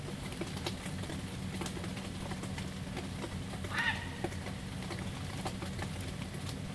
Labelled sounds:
Grey Heron (Ardea cinerea)
- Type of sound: flight call, nocturnal flight call, rain
- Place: Montpellier, Hérault, Occitanie, France
- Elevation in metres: 40
- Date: 2020-04-20 00:01